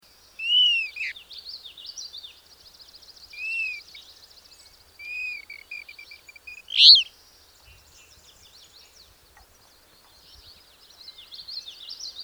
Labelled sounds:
Alder Flycatcher (Empidonax alnorum)
- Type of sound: call
- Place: Church Pond Bog, Carroll Co., New Hampshire, United States
- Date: 2010-05-23 07:40